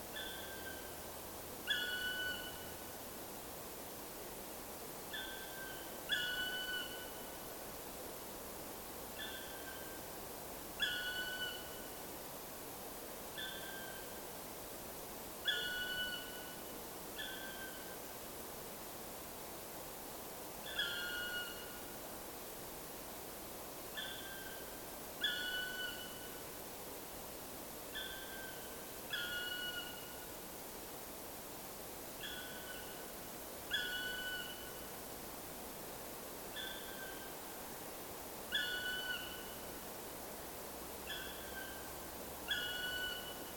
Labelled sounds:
Black Woodpecker (Dryocopus martius)